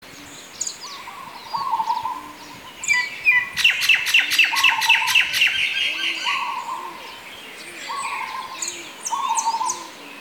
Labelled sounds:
Common Myna (Acridotheres tristis)
- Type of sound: call, song
- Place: Curepipe, Plaines Wilhems, Mauritius
- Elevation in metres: 600
- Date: 2014-11-18 09:00